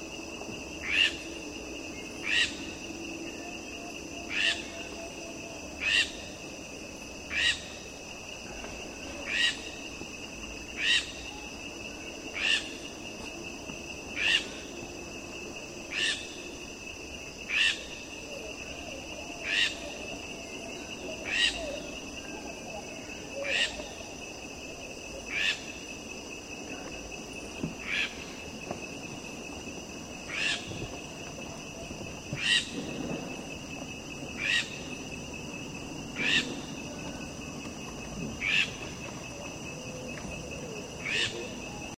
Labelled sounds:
Blue-throated Roller (Eurystomus gularis)
- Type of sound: call